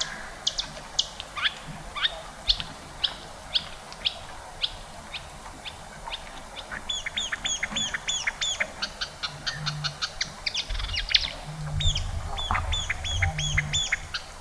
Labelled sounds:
Marsh Warbler (Acrocephalus palustris)
- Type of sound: song